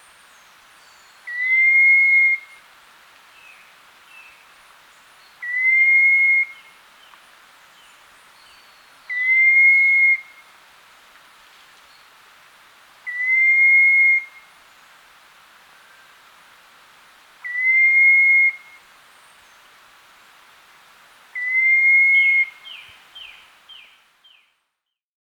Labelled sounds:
Bicolored Antpitta (Grallaria rufocinerea)
- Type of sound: call